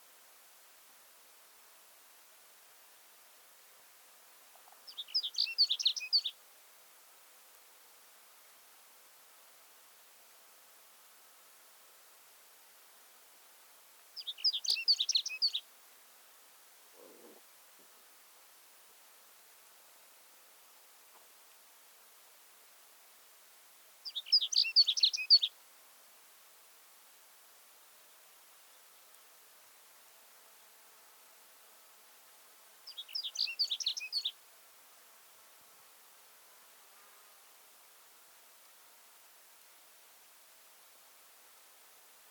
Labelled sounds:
Bell's Sparrow (Artemisiospiza belli)
- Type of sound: song